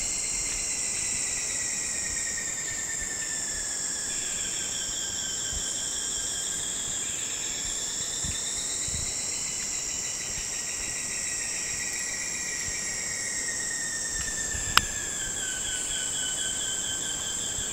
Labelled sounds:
Elegant Woodcreeper (Xiphorhynchus elegans)
- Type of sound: song
- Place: San Lorenzo, Loreto, Peru
- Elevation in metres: 160
- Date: 2013-06-20 09:30